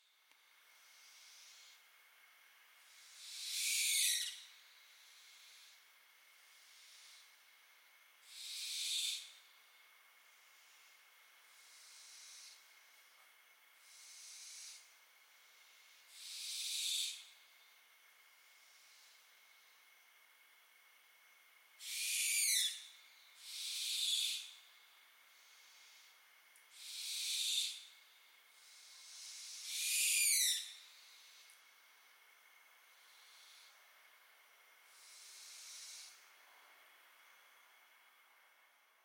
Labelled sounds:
Western Barn Owl (Tyto alba)
- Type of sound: begging call, call
- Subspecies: affinis
- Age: juvenile
- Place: Almadies, Ngor, Dakar, Senegal
- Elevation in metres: 10
- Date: 2016-06-09 21:30
- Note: 3 begging young (1 in foreground, sitting on a roof) and what is probably an adult calling in flight. Same birds as XC320776